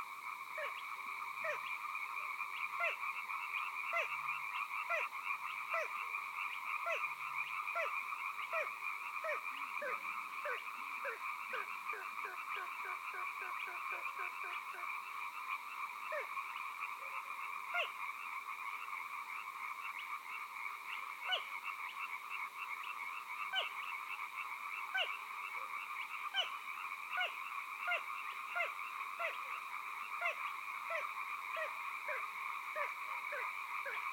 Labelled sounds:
Little Crake (Zapornia parva)
- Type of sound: song